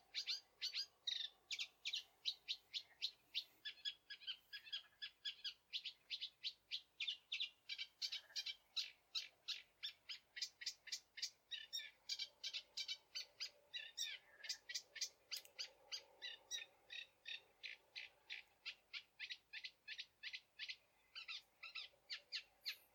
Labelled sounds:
Eurasian Reed Warbler (Acrocephalus scirpaceus)
- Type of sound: song